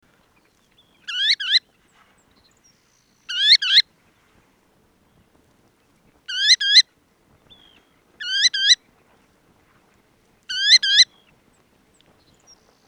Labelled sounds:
Stilt Sandpiper (Calidris himantopus)
- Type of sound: call
- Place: Dalton Highway, Mile 405 Pipeline Access Road, North Slope Borough, Alaska, United States
- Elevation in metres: 30
- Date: 2014-07-02 20:20
- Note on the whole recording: alarm calls a single bird near a young (2-3 days old) chick, in very wet tundra with rather tall grass